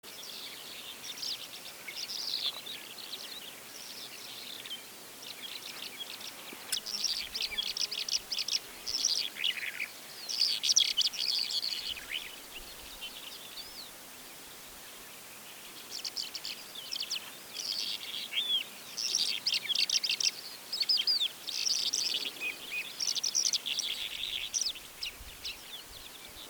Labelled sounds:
Bimaculated Lark (Melanocorypha bimaculata)
- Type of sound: song
- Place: Zhanakorgan District, Kyzylorda Province, Kazakhstan
- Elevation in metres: 360
- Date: 2014-05-03 06:30